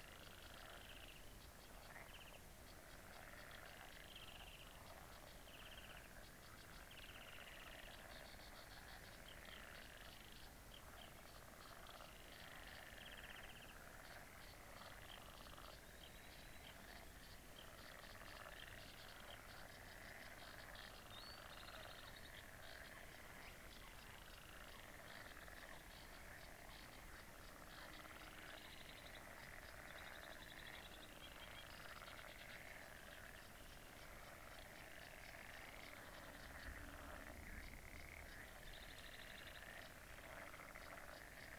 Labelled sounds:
Baillon's Crake (Zapornia pusilla)
- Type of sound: song